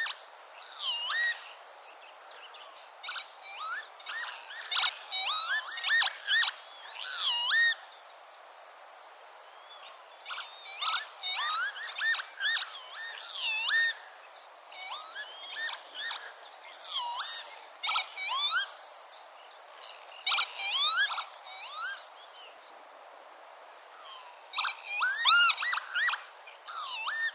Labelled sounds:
Northern Lapwing (Vanellus vanellus)